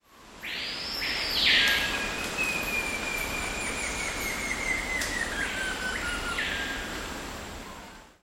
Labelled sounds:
Buff-throated Woodcreeper (Xiphorhynchus guttatus)
- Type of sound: song
- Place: Rio Grande forest reserve, Bolívar, Venezuela
- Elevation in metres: 160
- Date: 2015-02-06 10:30